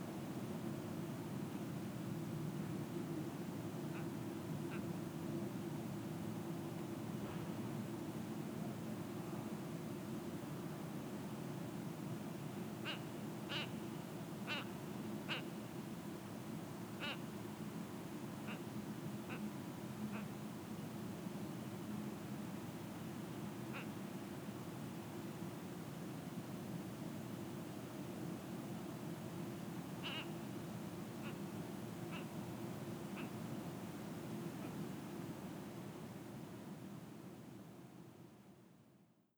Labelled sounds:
Western Cattle Egret (Bubulcus ibis)
- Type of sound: nocturnal flight call